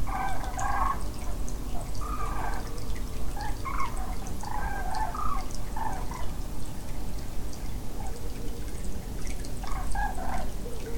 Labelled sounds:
Common Crane (Grus grus)